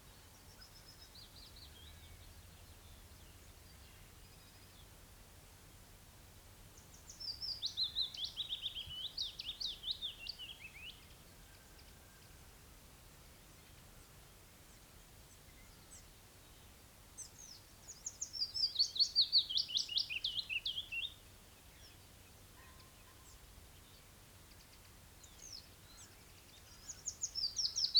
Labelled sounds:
Willow Warbler (Phylloscopus trochilus)
- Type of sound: song